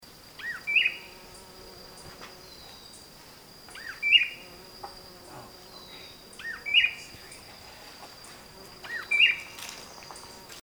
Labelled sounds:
Grey-breasted Wood Wren (Henicorhina leucophrys)
- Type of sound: call? short song? excited by playback
- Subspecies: bangsi
- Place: RNA El Dorado, Sierra de Santa Marta, Magdalena, Colombia
- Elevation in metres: 2000
- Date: 2016-02-19 08:30